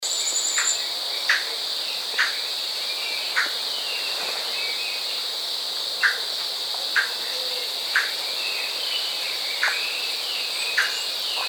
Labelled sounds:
Lady Amherst's Pheasant (Chrysolophus amherstiae)
- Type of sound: call
- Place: Emei Shan National Park, Sichuan, China
- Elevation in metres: 1600
- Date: 2006-05-07 15:00